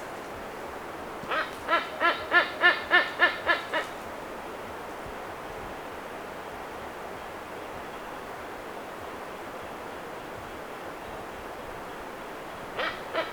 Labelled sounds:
Silvery-cheeked Hornbill (Bycanistes brevis)
- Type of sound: call